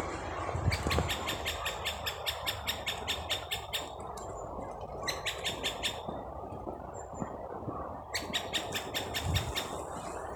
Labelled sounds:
Middle Spotted Woodpecker (Dendrocoptes medius)
- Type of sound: call